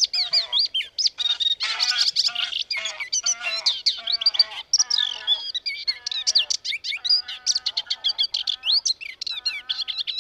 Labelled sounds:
Moustached Warbler (Acrocephalus melanopogon)
- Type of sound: song